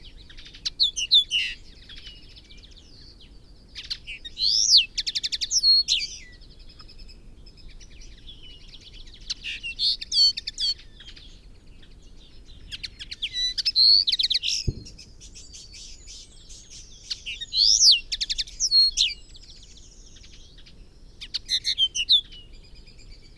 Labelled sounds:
Common Linnet (Linaria cannabina)